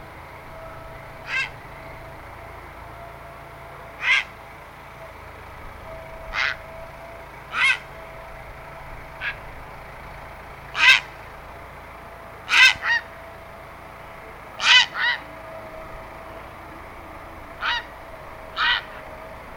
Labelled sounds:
Grey Heron (Ardea cinerea)
- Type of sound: flight call, nocturnal flight call
- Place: Beaugeay, Charente-Maritime, Nouvelle-Aquitaine, France
- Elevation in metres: 10
- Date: 2019-04-17 21:30
- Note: Calls 8, 10 and 11 are grey herons; NFC, Nocturnal Migration